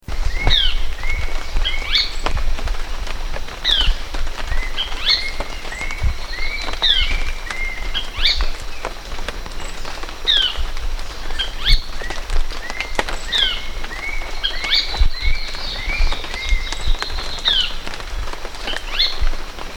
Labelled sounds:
Plain-crowned Spinetail (Synallaxis gujanensis)
- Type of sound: song
- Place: Pantiacolla Lodge, Manu, Madre de Dios, Peru
- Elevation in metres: 350
- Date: 2003-09-09